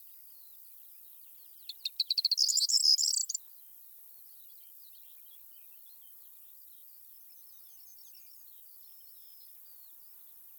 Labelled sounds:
Corn Bunting (Emberiza calandra)
- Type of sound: song